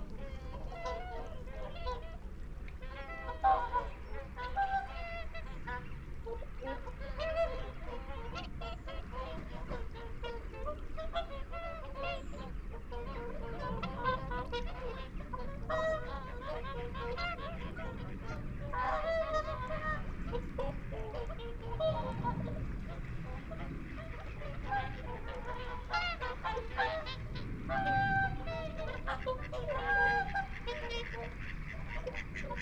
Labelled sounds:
Whooper Swan (Cygnus cygnus)